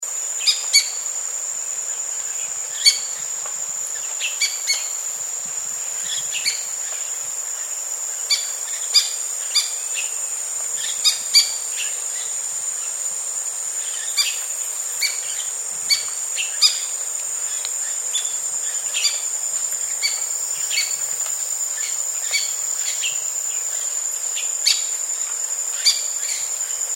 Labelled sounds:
Maroon-tailed Parakeet (Pyrrhura melanura)
- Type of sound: call
- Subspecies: pacifica
- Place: 7 km west of Lita, Esmeraldas, Ecuador
- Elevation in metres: 650
- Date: 2006-08-31 12:45
- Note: Calls from a few birds in a large flock feeding in a fruiting tree